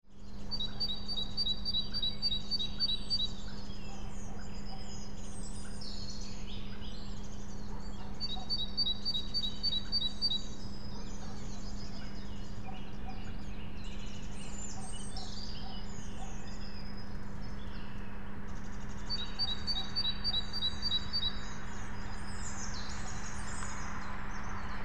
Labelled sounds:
Great Tit (Parus major)
- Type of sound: song
- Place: Zwierzyniecki Forest Nature Reserve, Białystok, Podlaskie Voivodeship, Poland
- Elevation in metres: 170
- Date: 2020-04-19 05:00